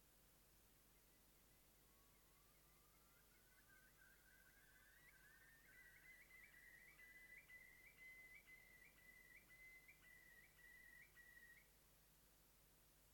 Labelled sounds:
Eurasian Curlew (Numenius arquata)